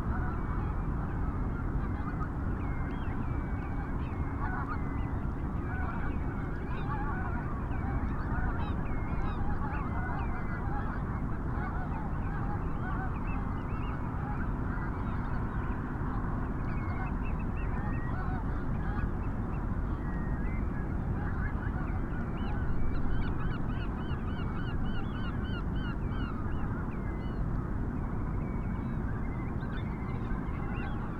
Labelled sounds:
Pink-footed Goose (Anser brachyrhynchus)